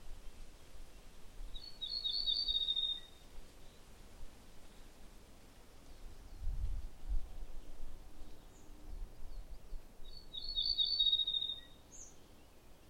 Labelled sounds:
Ortolan Bunting (Emberiza hortulana)
- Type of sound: song
- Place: Gmina Świerczów (near Starościn), namysłowski, opolskie, Poland
- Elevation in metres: 180
- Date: 2016-07-15 10:00